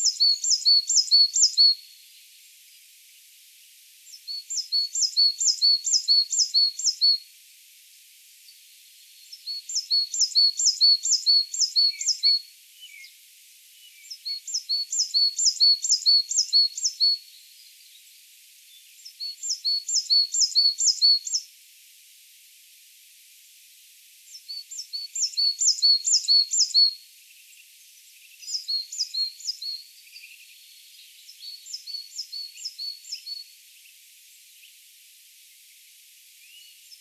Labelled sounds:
Coal Tit (Periparus ater)